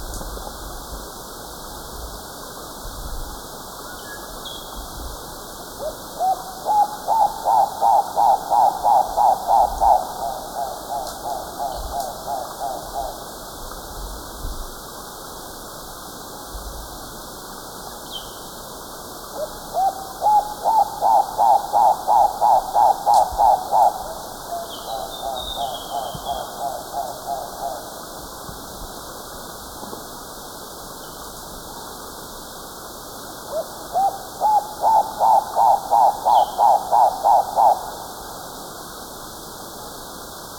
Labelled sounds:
Livingstone's Turaco (Tauraco livingstonii)
- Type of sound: song